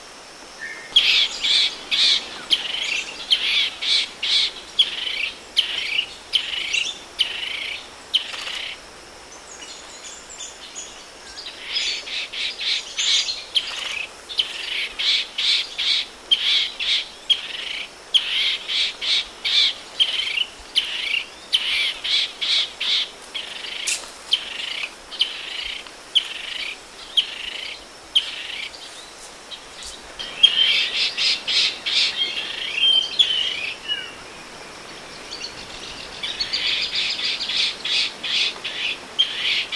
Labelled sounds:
Cinnamon-banded Kingfisher (Todiramphus australasia)
- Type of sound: call, song
- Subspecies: odites
- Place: Yamdena, West Maluku Tenggara, Maluku, Indonesia
- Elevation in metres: 90
- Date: 2014-10-22 08:30